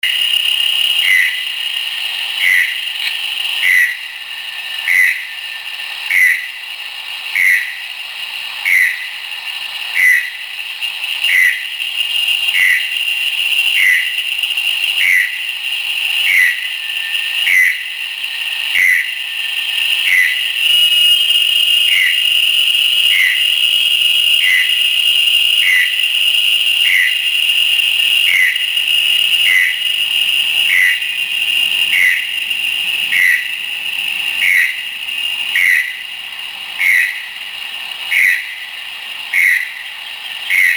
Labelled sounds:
Channel-billed Toucan (Ramphastos vitellinus)
- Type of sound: call
- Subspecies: ariel
- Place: APA Macaé de Cima - Nova Friburgo, Brazil
- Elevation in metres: 1080
- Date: 2009-09-13